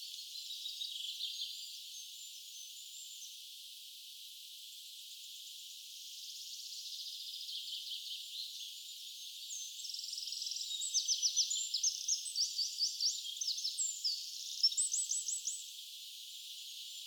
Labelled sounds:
Eurasian Wren (Troglodytes troglodytes)
- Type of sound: song
- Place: Karpacz, jeleniogórski, Województwo dolnośląskie, Poland
- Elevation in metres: 900
- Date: 2019-06-09 11:00